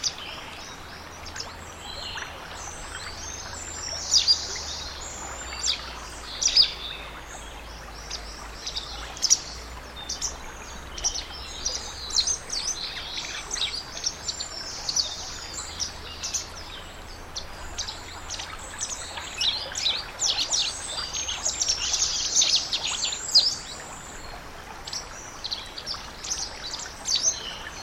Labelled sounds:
White Wagtail (Motacilla alba)